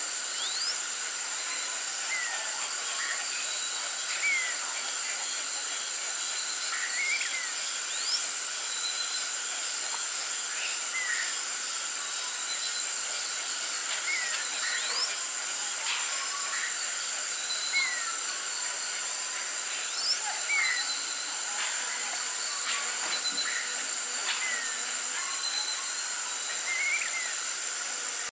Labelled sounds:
Swainson's Flycatcher (Myiarchus swainsoni)
- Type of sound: song